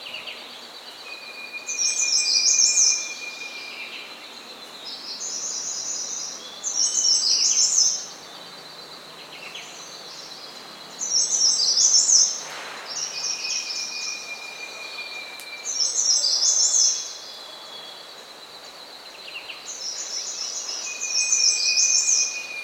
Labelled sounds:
Kloss's Leaf Warbler (Phylloscopus ogilviegranti)
- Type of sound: song
- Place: Ta Nung (near Thành phố Đà Lạt), Thành phố Đà Lạt, Lâm Đồng, Vietnam
- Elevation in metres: 1200
- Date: 2018-03-27 08:45
- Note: In middle storey of broadleaf forest area on slope above the valley